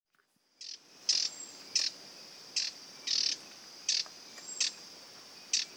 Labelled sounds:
Aberrant Bush Warbler (Horornis flavolivaceus)
- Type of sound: call
- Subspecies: stresemanni
- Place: Tinsukia (near Lakhipathar Block), Upper Assam Division, Assam, India
- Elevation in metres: 170
- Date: 2020-11-18 09:45